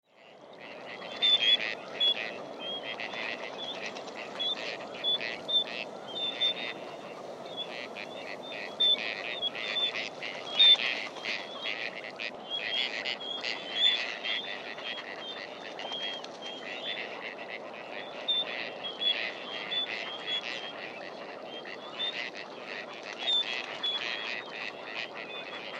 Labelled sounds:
Gadwall (Mareca strepera)
- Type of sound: Courtship: female quacks and male high pitched whistles
- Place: Miradoiro Lagoa de Vixán, Carreira, Ribeira, Galicia, Spain
- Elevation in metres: 0
- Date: 2023-01-09 15:00